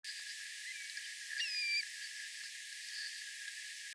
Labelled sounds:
Grey Plover (Pluvialis squatarola)
- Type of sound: flight call
- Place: Parque Nacional da Lagoa do Peixe - Mostardas, Rio Grande do Sul, Brazil
- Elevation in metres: 0
- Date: 2008-10-18 16:55